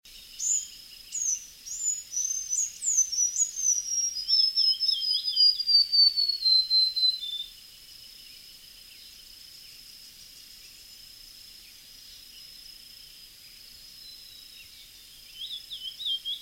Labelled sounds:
White-rimmed Warbler (Myiothlypis leucoblephara)
- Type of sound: song
- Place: Linha Emília, Dois Lajeados, Rio Grande do Sul, Brazil
- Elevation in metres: 200
- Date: 2009-09-17